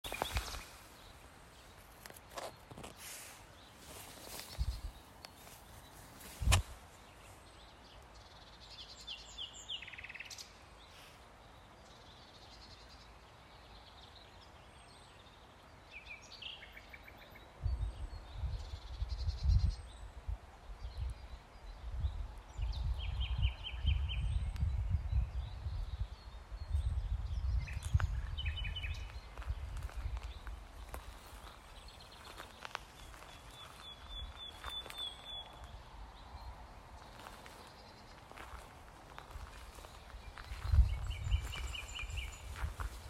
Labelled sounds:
Common Nightingale (Luscinia megarhynchos)
- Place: Hågadalen, Uppsala, Uppland, Sweden
- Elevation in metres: 10
- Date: 2021-05-15 06:28